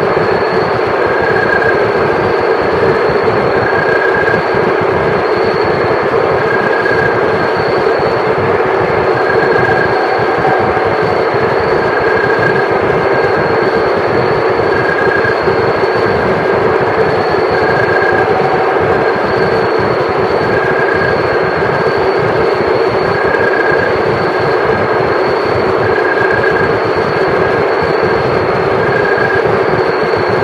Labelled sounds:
Middle American Screech Owl (Megascops guatemalae)
- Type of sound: song